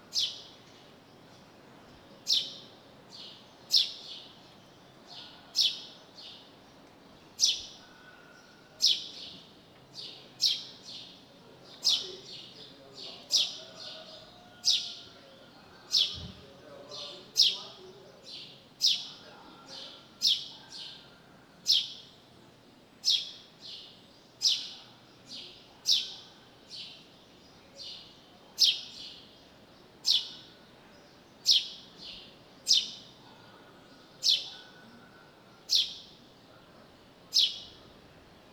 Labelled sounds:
House Sparrow (Passer domesticus)
- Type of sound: call